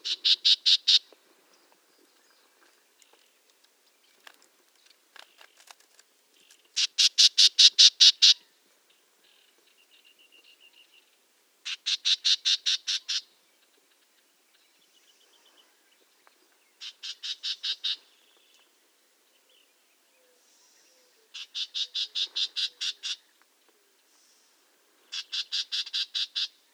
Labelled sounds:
Black-tailed Gnatcatcher (Polioptila melanura)